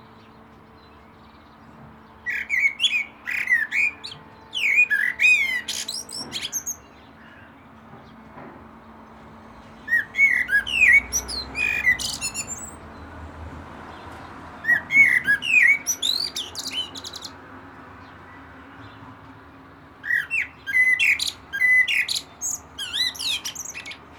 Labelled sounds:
Common Blackbird (Turdus merula)
- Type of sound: song